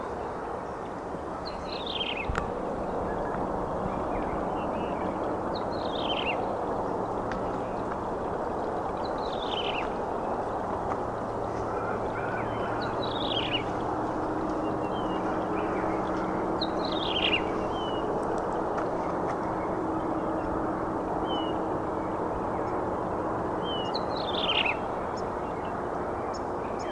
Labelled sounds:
Levaillant's Cisticola (Cisticola tinniens)
- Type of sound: call
- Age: adult
- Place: dam with wall, Seven Dams Conservancy, Bloemfontein, Free State, South Africa
- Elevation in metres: 1400
- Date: 2022-07-16 08:00